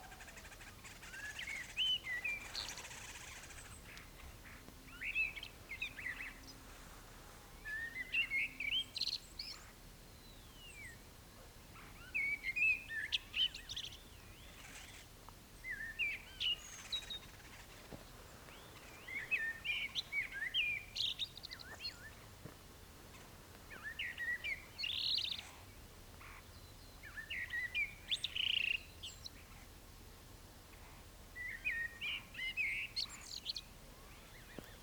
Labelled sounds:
Common Blackbird (Turdus merula)
- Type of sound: song